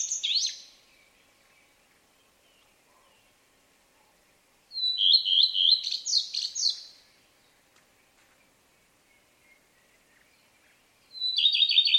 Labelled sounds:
Common Redstart (Phoenicurus phoenicurus)
- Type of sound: song